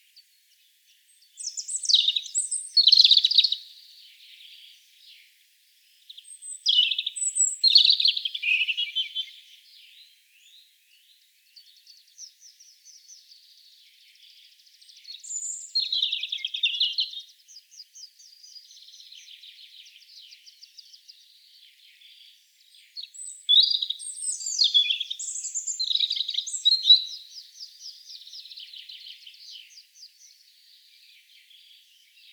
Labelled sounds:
European Robin (Erithacus rubecula)
- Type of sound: song